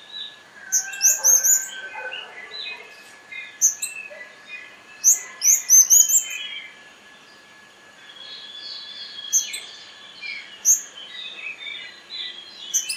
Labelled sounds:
Crowned Slaty Flycatcher (Griseotyrannus aurantioatrocristatus)
- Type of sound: song